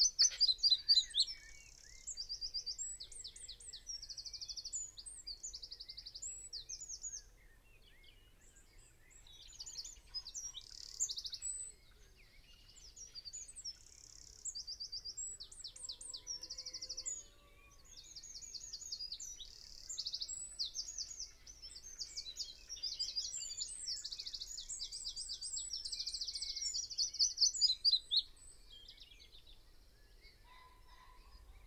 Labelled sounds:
Willow Warbler (Phylloscopus trochilus)
- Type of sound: song